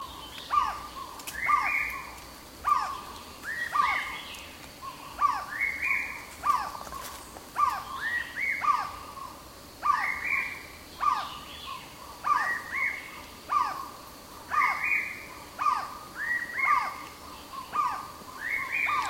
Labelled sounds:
Glittering Kingfisher (Caridonax fulgidus)
- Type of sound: call
- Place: Kisol, Flores, Indonesia
- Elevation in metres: 160
- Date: 2015-10-03 08:00